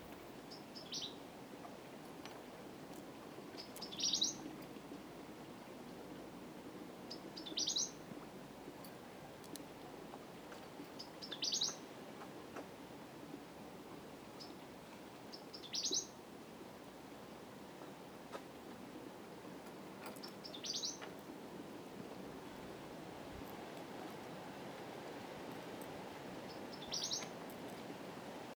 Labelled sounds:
Cabanis's Wren (Cantorchilus modestus)
- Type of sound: song